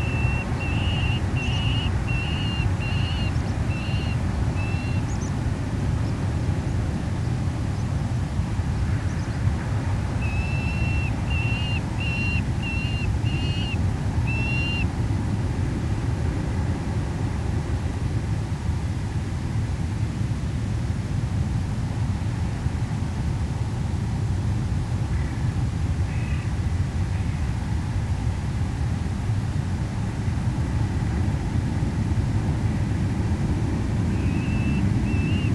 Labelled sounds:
Peregrine Falcon (Falco peregrinus)
- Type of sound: flight call